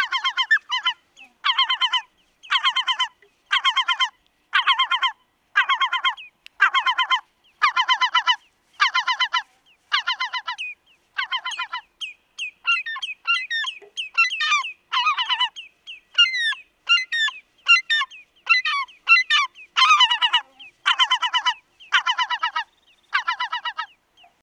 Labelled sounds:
Glaucous Gull (Larus hyperboreus)
- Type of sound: call